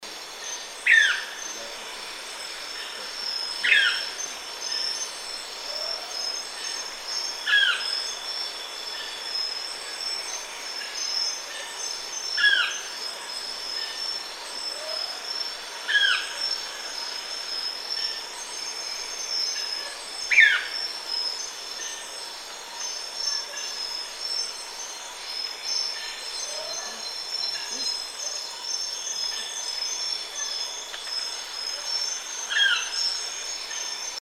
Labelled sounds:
Wallace's Owlet-nightjar (Aegotheles wallacii)
- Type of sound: call
- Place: Kwatu Lodge (clearing location), Ketu River (Elevala River tributary), Western Province, Papua New Guinea
- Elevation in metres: 40
- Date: 2015-07-25 19:31
- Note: Same bird as XC268310